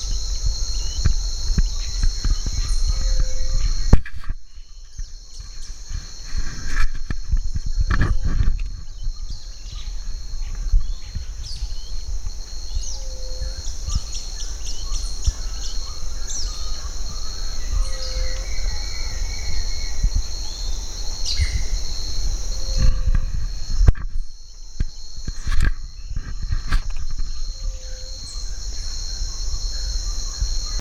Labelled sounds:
Grey-cowled Wood Rail (Aramides cajaneus)